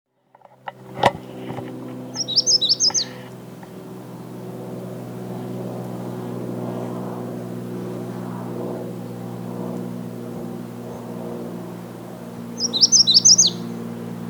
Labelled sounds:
Magnolia Warbler (Setophaga magnolia)
- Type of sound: song
- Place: Whitetop Mountain, Grayson County, Virginia, United States
- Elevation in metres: 1700
- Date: 2019-06-27 10:00
- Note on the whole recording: Male in full breeding plumage heard and seen in the spruce-fir forest almost at the highest point on Whitetop. Playback used to attract it out in the open. Flew back and forth between the treetops. Finally stopped at the top of a dead tree and sang. Flew to another tree out of sight and continued singing